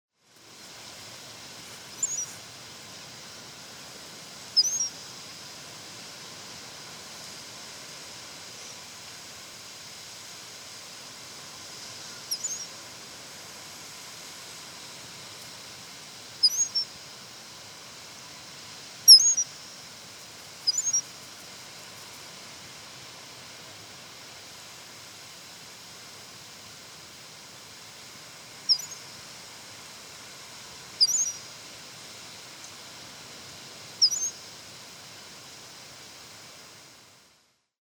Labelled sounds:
Ring-billed Gull (Larus delawarensis)
- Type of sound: call
- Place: Cocoa Beach, beach shoreline, Brevard County, Florida, United States
- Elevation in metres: 0
- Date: 2014-04-24 07:53
- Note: 1st summer bird, gull is annoyed by Fish Crow following him while gull is foraging along soft sand